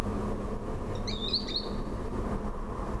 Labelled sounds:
Green Sandpiper (Tringa ochropus)
- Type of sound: flight call, nocturnal flight call
- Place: Neu Wulmstorf (Harburg, Niedersachsen), Germany
- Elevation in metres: 10
- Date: 2020-07-31 04:30